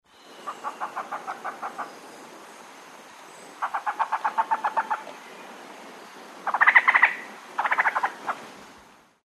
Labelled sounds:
Elegant Trogon (Trogon elegans)
- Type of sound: call, song
- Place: Montibelli, Nicaragua
- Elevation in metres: 450
- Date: 2004-06-16 09:00